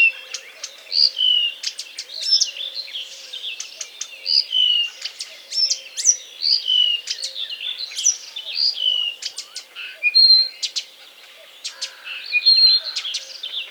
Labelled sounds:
Blyth's Reed Warbler (Acrocephalus dumetorum)
- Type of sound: song